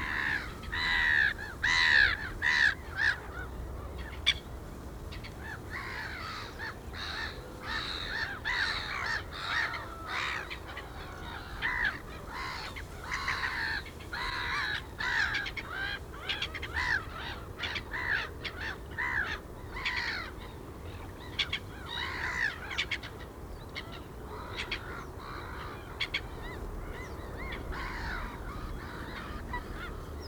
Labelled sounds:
Black-headed Gull (Chroicocephalus ridibundus)